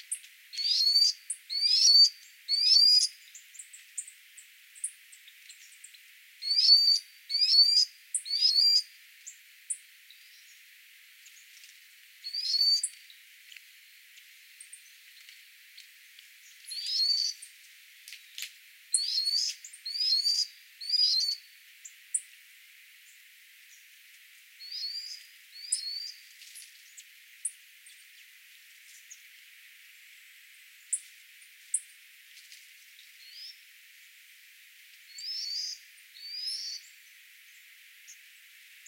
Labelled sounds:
White-banded Tyrannulet (Mecocerculus stictopterus)
- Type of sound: call